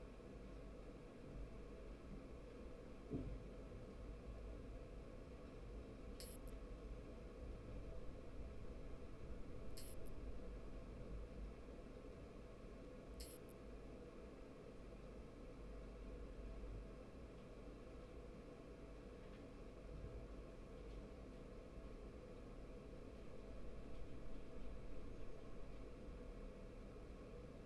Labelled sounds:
More-modest Plump Bush-cricket (Isophya modestior)
- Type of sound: calling song